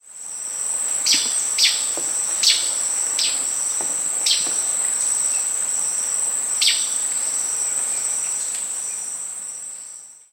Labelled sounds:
Black-chinned Antbird (Hypocnemoides melanopogon)
- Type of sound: call
- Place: Montsinéry-Tonnegrande, Rivière des Cascades, French Guiana
- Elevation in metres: 10
- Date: 2019-10-13 17:00